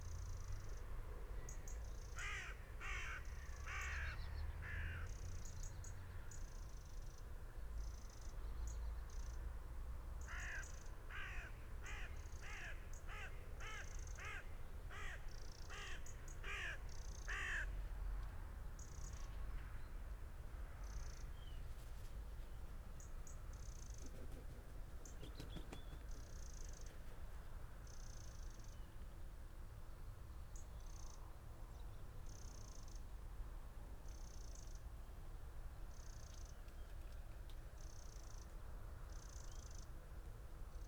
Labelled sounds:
Carrion Crow (Corvus corone)
- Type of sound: call, flight call, wing beats
- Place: Ryedale District, (near Helperthorpe), North Yorkshire, England, United Kingdom
- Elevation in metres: 80
- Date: 2020-11-10 08:03